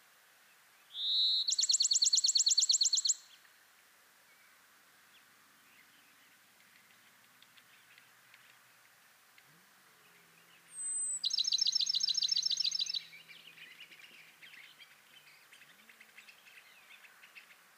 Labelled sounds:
Bachman's Sparrow (Peucaea aestivalis)
- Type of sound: song